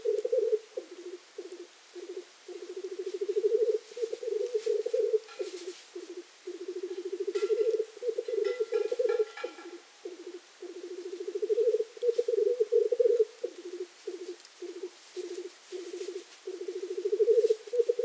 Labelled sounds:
Black Grouse (Lyrurus tetrix)